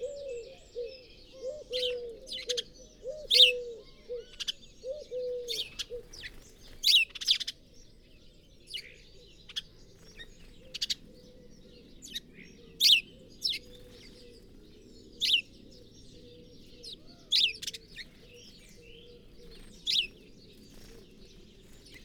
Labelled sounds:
House Sparrow (Passer domesticus)
- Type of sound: call